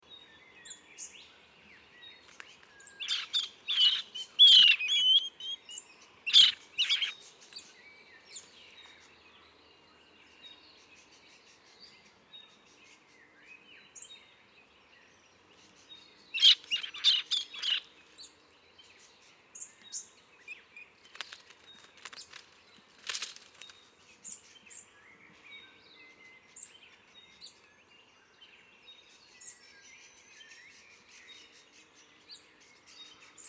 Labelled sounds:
Shining Bronze Cuckoo (Chrysococcyx lucidus)
- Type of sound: call
- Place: Forth, Devonport City Council, Tasmania, Australia
- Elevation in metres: 50
- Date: 2019-10-22 08:30
- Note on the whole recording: 4 birds that were chasing each other in a small patch of trees. One of the birds (female?) would bend down with spread wings while the other three would call and be aggressive towards each other. They would then take a short break and start again - lasted about 20 minutes before all the birds went their separate ways again